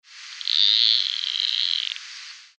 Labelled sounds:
White-tipped Plantcutter (Phytotoma rutila)
- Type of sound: song
- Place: Bahia Blanca, Buenos Aires, Argentina